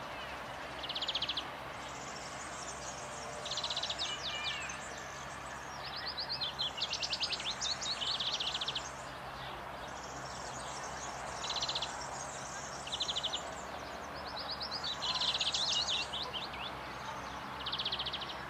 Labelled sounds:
Willow Warbler (Phylloscopus trochilus)
- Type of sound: subsong